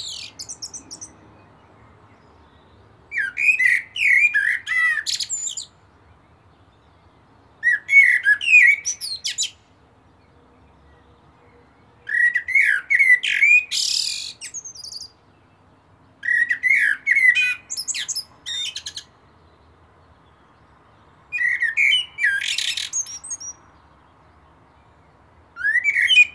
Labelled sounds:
Common Blackbird (Turdus merula)
- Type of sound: song